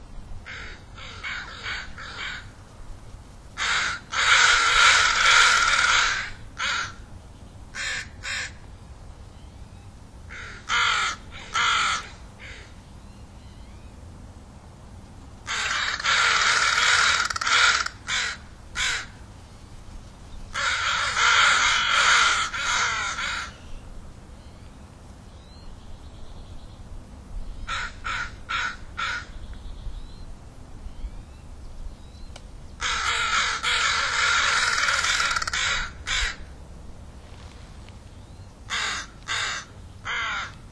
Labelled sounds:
American Crow (Corvus brachyrhynchos)
- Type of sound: call